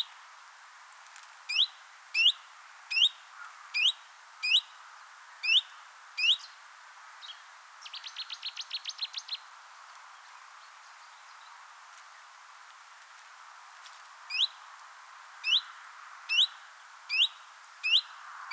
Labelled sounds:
Common Chiffchaff (Phylloscopus collybita)
- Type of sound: call